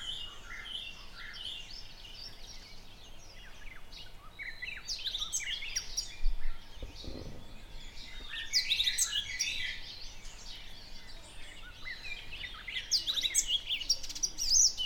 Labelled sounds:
Streaky Seedeater (Crithagra striolata)
- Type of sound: song